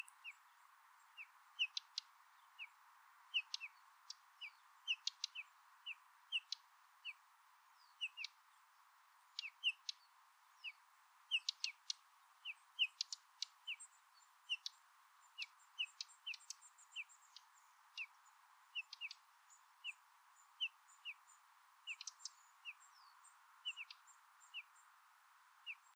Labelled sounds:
Whinchat (Saxicola rubetra)
- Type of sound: alarm call, call
- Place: Dahme-Spreewald (near Heidesee), Brandenburg, Germany
- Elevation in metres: 30
- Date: 2020-07-16 06:26